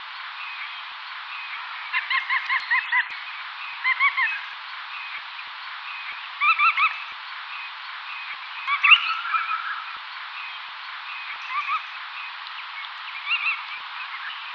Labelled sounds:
Black-tailed Godwit (Limosa limosa)
- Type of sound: call
- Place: Labenne, Landes forest, Aquitaine, France
- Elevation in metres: 0
- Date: 2013-11-28 12:00